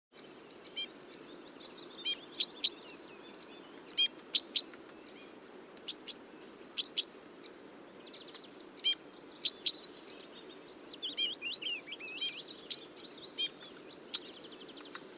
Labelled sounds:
Two-barred Crossbill (Loxia leucoptera)
- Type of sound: call
- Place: Almö, Almnäs Hjo Västergötland, Sweden
- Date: 2011-08-04 06:16
- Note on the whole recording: Red crossbill call 01:04 - end